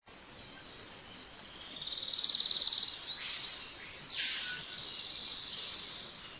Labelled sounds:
Rufous-tailed Xenops (Microxenops milleri)
- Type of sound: call, song
- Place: Puerto Asís, Putumayo, Colombia
- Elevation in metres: 280
- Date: 2018-05-05 09:00